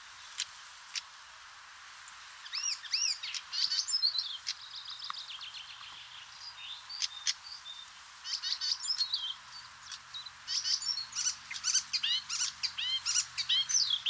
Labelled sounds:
Icterine Warbler (Hippolais icterina)
- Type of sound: song